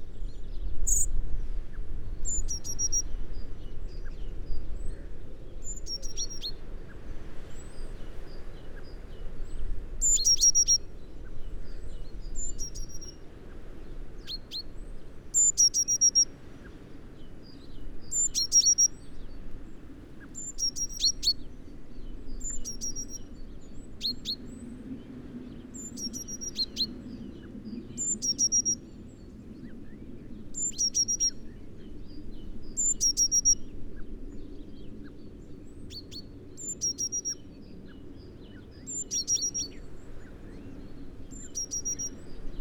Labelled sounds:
Eurasian Blue Tit (Cyanistes caeruleus)
- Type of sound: call